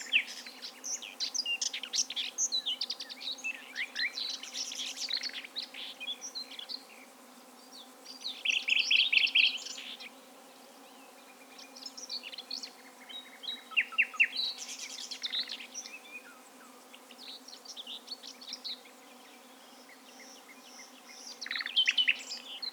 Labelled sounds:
Common Nightingale (Luscinia megarhynchos)
- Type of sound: song